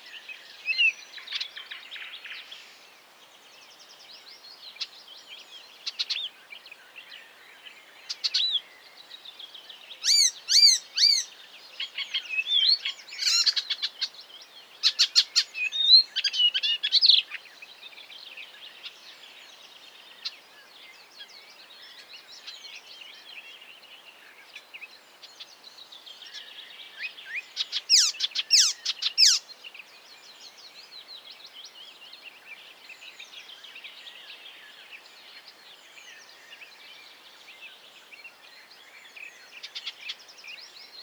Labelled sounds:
Icterine Warbler (Hippolais icterina)
- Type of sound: song